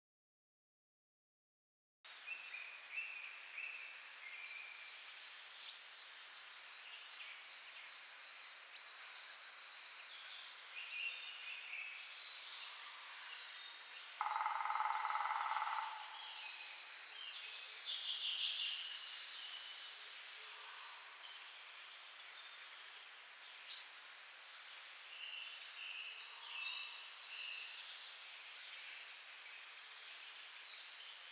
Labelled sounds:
Grey-headed Woodpecker (Picus canus)
- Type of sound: drumming
- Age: adult
- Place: NSG Seeholz (near Dießen am Ammersee), Landsberg/L., Oberbayern, Bayern, Germany
- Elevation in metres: 550
- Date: 2021-02-21 07:56